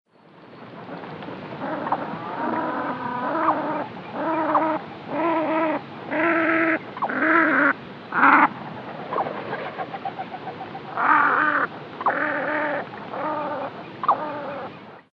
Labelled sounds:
Rosy-billed Pochard (Netta peposaca)
- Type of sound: call
- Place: San Enrique, 25 de Mayo, Buenos Aires, Argentina
- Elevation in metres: 25
- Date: 2001-10-20